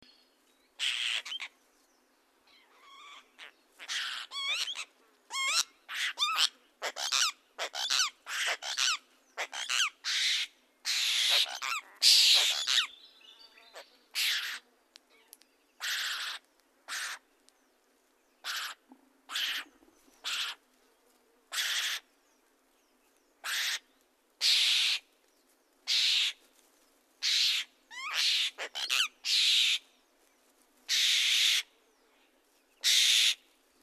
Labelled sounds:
Apostlebird (Struthidea cinerea)
- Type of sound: call
- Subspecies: cinerea
- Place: Hattah-Kulkyne NP, Australia
- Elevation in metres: 50
- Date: 2009-11-01